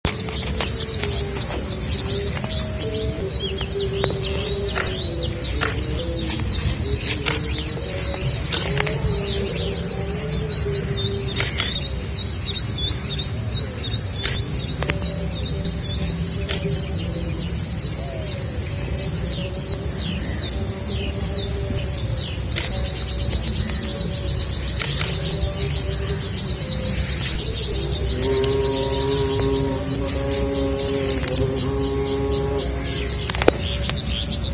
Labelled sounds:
Oriental Skylark (Alauda gulgula)
- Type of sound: flight call, song
- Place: Kurattissery, Alappuzha, Kerala, India
- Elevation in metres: 0
- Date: 2016-10-09 08:30
- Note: While our team birding at Pavukkara paddy field wetland, a bird flew high and made this call